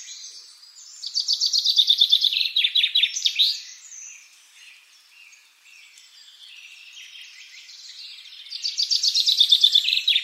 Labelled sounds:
Common Chaffinch (Fringilla coelebs)
- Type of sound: song